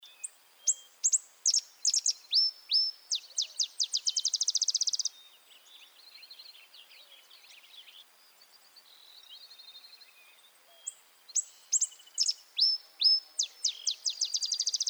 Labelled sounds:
Botteri's Sparrow (Peucaea botterii)
- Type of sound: song
- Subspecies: arizonae
- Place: Buenos Aires National Wildlife Refuge, Pima County, Arizona, United States
- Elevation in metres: 1000
- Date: 2010-08-11 06:01
- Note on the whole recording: Individual No 4, 2nd cut